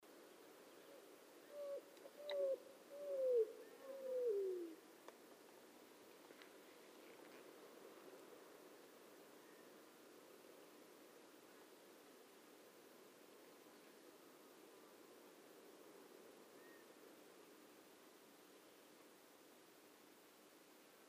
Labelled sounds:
Greater Roadrunner (Geococcyx californianus)
- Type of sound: song
- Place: Silver Creek, Cave Creek Canyon, Cochise County, Arizona, United States
- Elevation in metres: 1500
- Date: 2016-04-27 08:02
- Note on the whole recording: singing from a fairly exposed perch on a rock on a rocky knoll with a great view; had been counter-thrumming with No 1 earlier; about a minute later it jumped off and sailed downhill; Individual No 2 recorded today